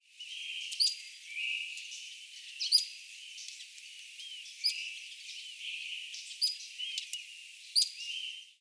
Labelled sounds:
Giant Hummingbird (Patagona gigas)
- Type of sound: song
- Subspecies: gigas
- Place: Cementerio Aculeo, Maipo, Región Metropolitana, Chile
- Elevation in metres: 380
- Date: 2016-12-16 13:00